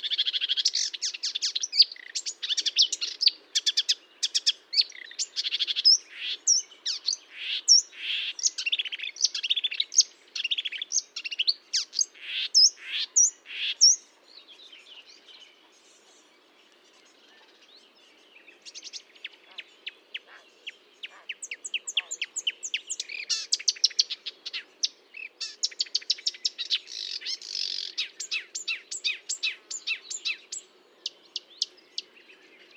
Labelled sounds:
Marsh Warbler (Acrocephalus palustris)
- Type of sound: song